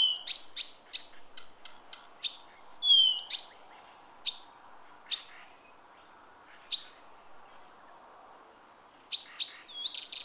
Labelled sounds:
Blyth's Reed Warbler (Acrocephalus dumetorum)